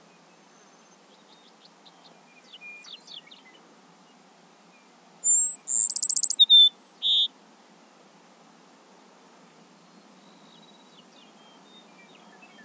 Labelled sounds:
Cassin's Sparrow (Peucaea cassinii)
- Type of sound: song